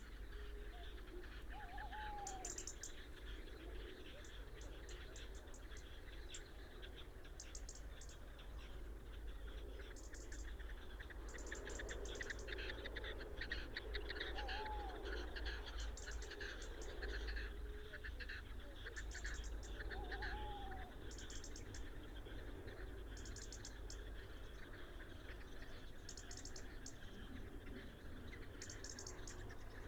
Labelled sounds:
Red-legged Partridge (Alectoris rufa)